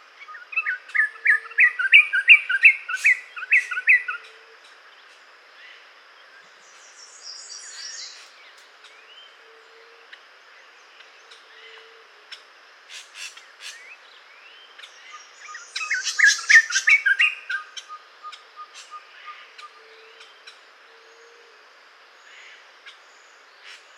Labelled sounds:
Red-throated Ant Tanager (Habia fuscicauda)